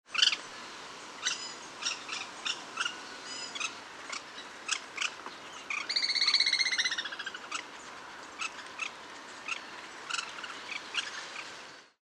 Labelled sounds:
Eastern Grey Woodpecker (Dendropicos spodocephalus)
- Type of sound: call
- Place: Negash lodge, Ethiopia
- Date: 2015-12-21 7:00